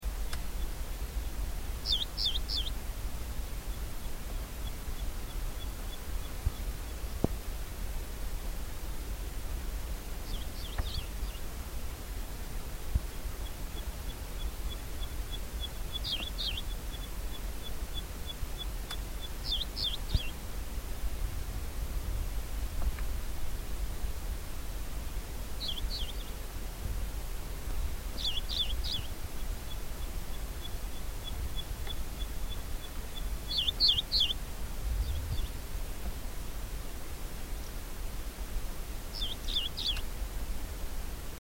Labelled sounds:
Sickle-winged Chat (Emarginata sinuata)
- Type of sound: call
- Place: Somerset East, Western District, Eastern Cape, South Africa
- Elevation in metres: 600
- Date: 2016-01-09 17:00